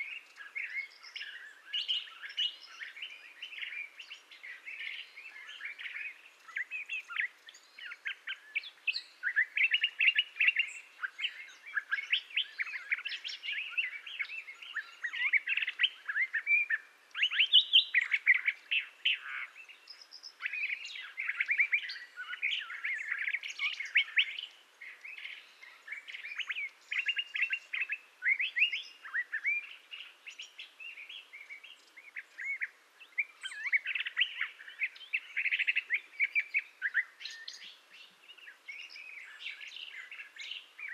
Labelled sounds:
Curve-billed Thrasher (Toxostoma curvirostre)
- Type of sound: song